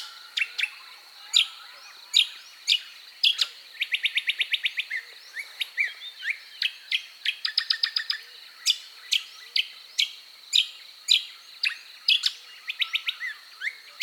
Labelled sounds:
Indonesian Honeyeater (Lichmera limbata)
- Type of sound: song